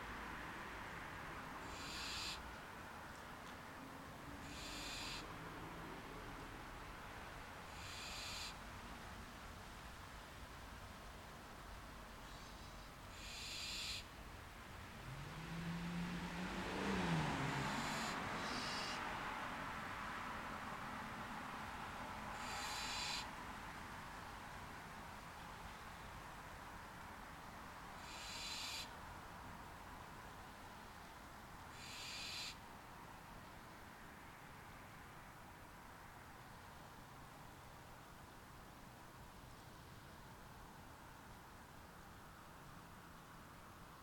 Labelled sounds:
Western Barn Owl (Tyto alba)